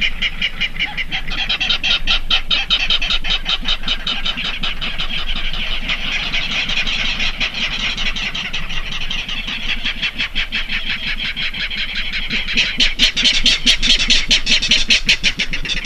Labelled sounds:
Mangrove Rail (Rallus longirostris)
- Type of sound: call
- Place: Dividing Creek, NJ, United States
- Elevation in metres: 0
- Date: 2013-04-27 03:59